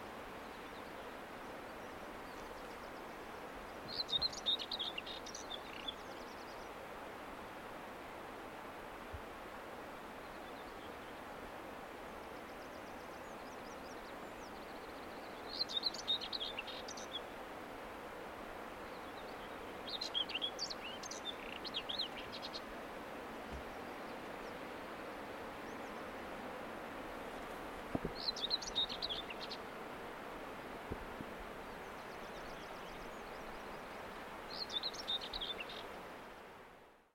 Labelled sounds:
Common Whitethroat (Curruca communis)
- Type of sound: song